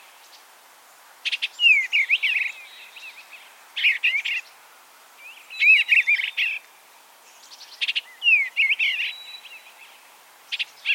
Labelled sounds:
Eastern Bluebird (Sialia sialis)
- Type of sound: song